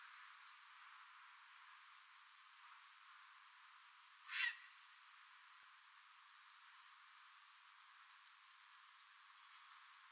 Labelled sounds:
Grey Heron (Ardea cinerea)
- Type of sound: nocturnal flight call
- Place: Maresme (near El Masnou), Barcelona, Catalunya, Spain
- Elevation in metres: 40
- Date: 2021-10-11 04:31